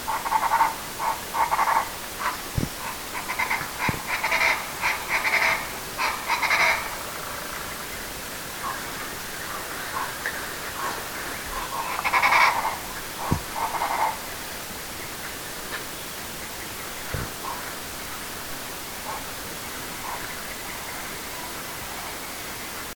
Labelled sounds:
Colombian Chachalaca (Ortalis columbiana)
- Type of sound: song